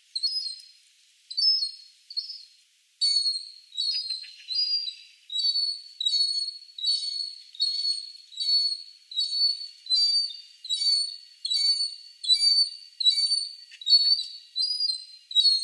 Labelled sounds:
Lesser Black-backed Gull (Larus fuscus)
- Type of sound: begging call